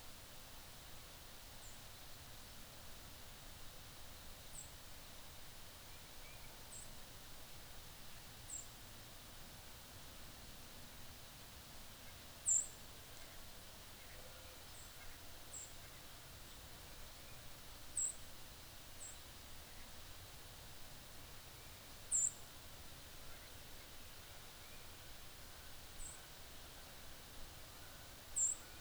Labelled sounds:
White-throated Sparrow (Zonotrichia albicollis)
- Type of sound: flight call